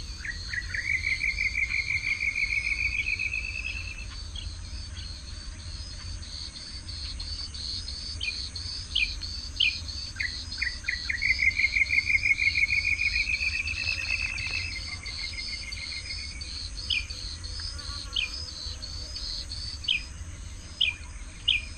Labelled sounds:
White-winged Swamp Warbler (Bradypterus carpalis)